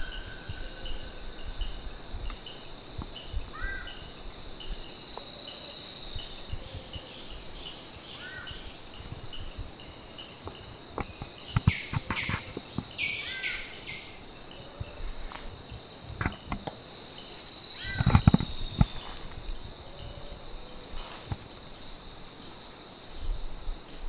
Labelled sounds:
Cinnamon-vented Piha (Lipaugus lanioides)
- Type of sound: song